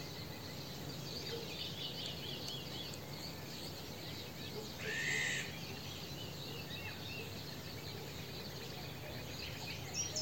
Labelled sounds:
Short-toed Treecreeper (Certhia brachydactyla)
- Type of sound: song